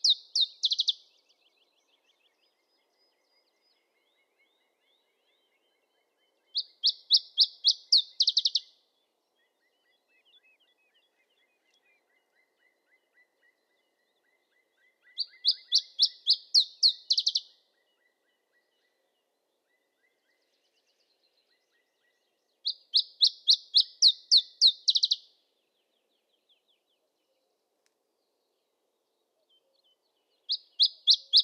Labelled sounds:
Iberian Chiffchaff (Phylloscopus ibericus)
- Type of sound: song